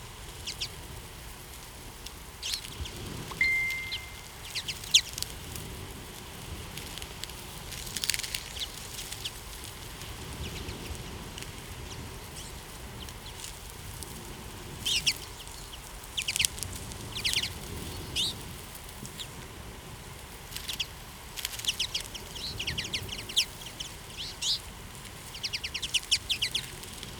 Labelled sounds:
Twite (Linaria flavirostris)
- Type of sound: call